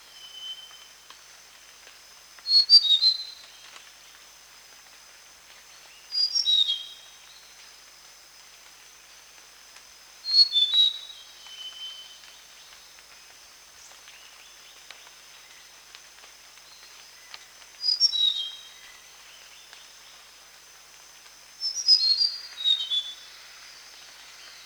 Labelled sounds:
Bornean Blue Flycatcher (Cyornis superbus)
- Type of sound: song